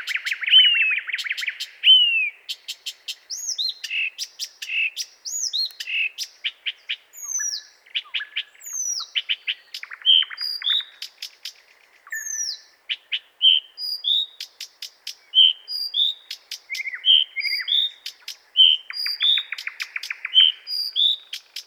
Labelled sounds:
Blyth's Reed Warbler (Acrocephalus dumetorum)
- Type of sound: song